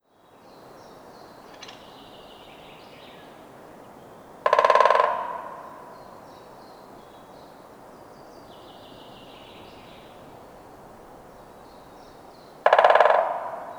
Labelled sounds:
Great Spotted Woodpecker (Dendrocopos major)
- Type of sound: alarm call, call, drumming
- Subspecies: major
- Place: Kalana, Hiiumaa vald, Hiiu maakond, Estonia
- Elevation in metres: 30
- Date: 2020-05-04 16:00